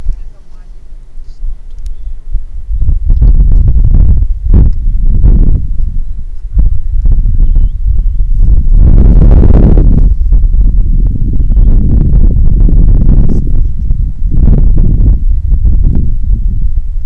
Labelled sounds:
Rosy-throated Longclaw (Macronyx ameliae)
- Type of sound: song
- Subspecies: ameliae
- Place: Maputo, Marracuene, Cidade de Maputo, Mozambique
- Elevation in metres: 0
- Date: 2016-05-15 06:30
- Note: Two recordings both with terrible wind noise but two repititions of the slurring double note flight song are audible in the middle of this recording. Note that it is unusual for these longclaws to be singing at this time of year. The breeding season here is October-Feb but unusual weather due to El Nino meant no rains in the usual seasons and, unusual recent heavy rain. The grassland is thus wet and verdant and presumably the birds are at least stimulated to sing and maybe are breeding